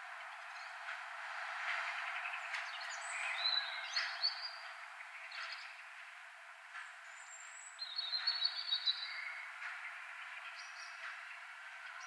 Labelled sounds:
European Robin (Erithacus rubecula)
- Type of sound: song